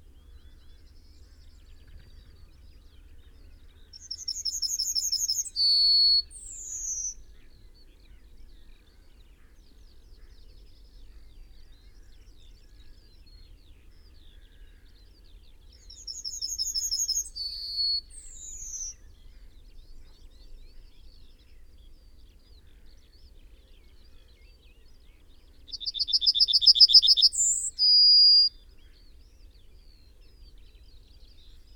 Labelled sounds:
Yellowhammer (Emberiza citrinella)
- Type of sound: song